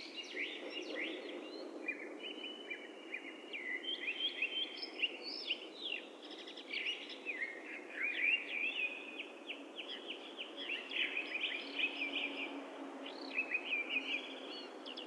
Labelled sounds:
Chinese Blackbird (Turdus mandarinus)
- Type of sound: dawn song